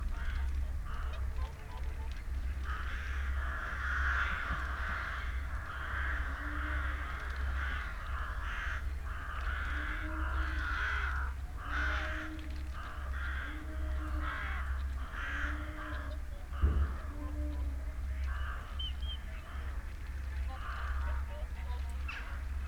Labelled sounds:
Rook (Corvus frugilegus)
- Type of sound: call, flight call
- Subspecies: frugilegus
- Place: Dumfries and Galloway, Scotland, United Kingdom
- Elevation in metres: 10
- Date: 2022-01-30 07:56